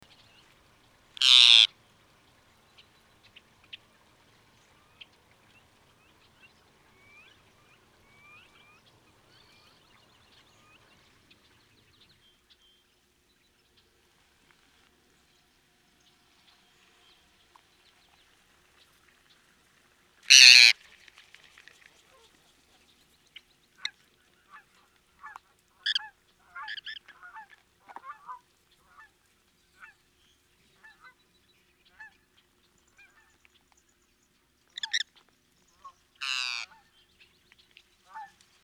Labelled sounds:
Forster's Tern (Sterna forsteri)
- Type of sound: call
- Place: Tule Lake National Wildlife Refuge, Siskiyou Co., California, United States
- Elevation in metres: 1200
- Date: 2013-07-17 17:30
- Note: natural vocalizations; two calls from an adult bird perched on a piece of wood at the edge of a large lake, and then some more calls as it took off and flew away